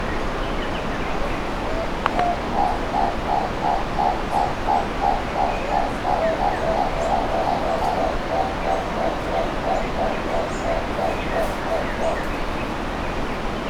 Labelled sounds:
Black-billed Turaco (Tauraco schuettii)
- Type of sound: song
- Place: Busongora, Kasese, Western Region, Uganda
- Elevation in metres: 2200
- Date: 2017-04-15 10:30
- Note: Habitat: Edge of bamboo zone with untouched tropical rainforest. Recording modifications: Highpass filter, unsuitable parts cut out of audiofragment, soundtrack was amplified